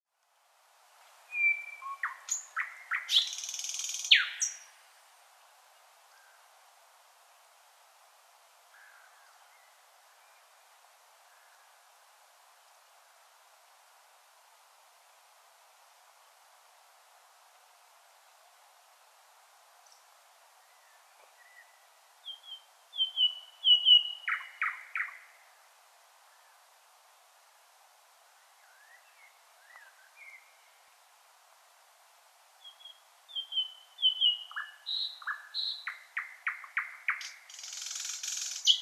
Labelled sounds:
Thrush Nightingale (Luscinia luscinia)
- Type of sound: song
- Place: Saunja, Noarootsi Parish, Lääne maakond, Estonia
- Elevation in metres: 0
- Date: 2016-06-11 22:41
- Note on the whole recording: Slow starting complete singing session. Sometimes movements of White-tailed eagles on nest. Recorded from webcam White-tailed eagle (Merikotkas), Saunja bay, Lääne County, Estonia